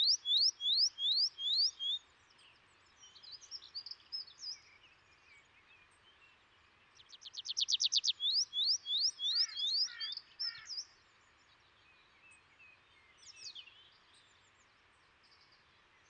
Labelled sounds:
Tree Pipit (Anthus trivialis)
- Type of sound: song